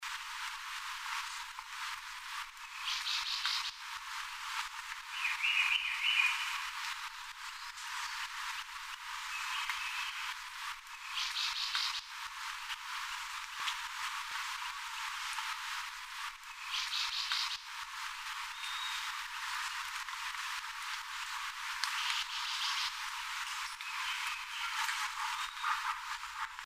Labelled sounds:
Chestnut-bellied Euphonia (Euphonia pectoralis)
- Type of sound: song
- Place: Sao Jose dos Campos, state of Sao Paulo, Brazil
- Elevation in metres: 700
- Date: 2011-06-22 09:30